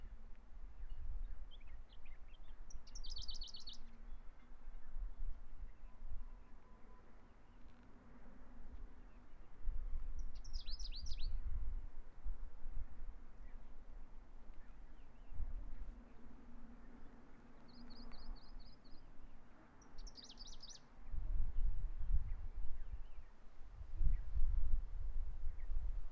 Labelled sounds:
Yellow-streaked Warbler (Phylloscopus armandii)
- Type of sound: song
- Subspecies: perplexus
- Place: Shangrila Alpine Botanical Garden, Diqing, Yunnan, China
- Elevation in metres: 3300
- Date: 2023-05-05 10:00